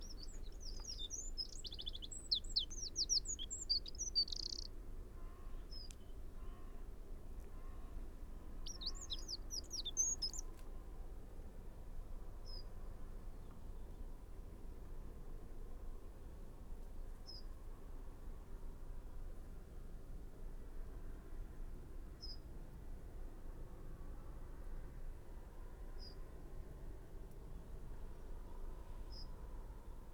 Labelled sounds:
Eurasian Wren (Troglodytes troglodytes)
- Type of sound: song, subsong
- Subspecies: troglodytes
- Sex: male
- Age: adult
- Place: Ryedale District (near Helperthorpe), North Yorkshire, England, United Kingdom
- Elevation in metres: 80
- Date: 2020-09-15 06:18